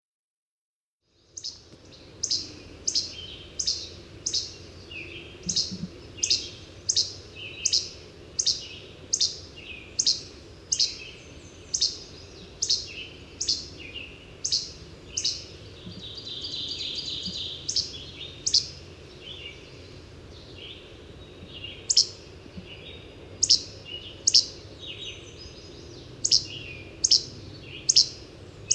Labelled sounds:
Least Flycatcher (Empidonax minimus)
- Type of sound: song
- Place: Beatton Provincial Park, British Columbia, Canada
- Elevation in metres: 700
- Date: 2018-06-16 06:00
- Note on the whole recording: Calling from an open branch in an aspen stand beside the ski trails